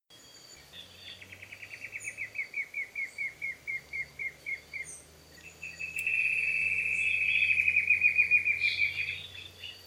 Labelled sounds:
Straight-billed Woodcreeper (Dendroplex picus)
- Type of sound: song
- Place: Araguaína, Tocantins Chácara do Pedro Araujo, Brazil
- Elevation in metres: 220
- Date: 2022-12-05 16:05